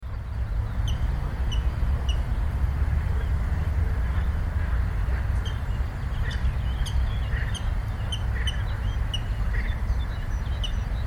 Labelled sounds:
Water Rail (Rallus aquaticus)
- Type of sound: call
- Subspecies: aquaticus
- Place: Marais des Fontaines, Meyrin, Switzerland
- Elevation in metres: 420
- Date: 2012-05-11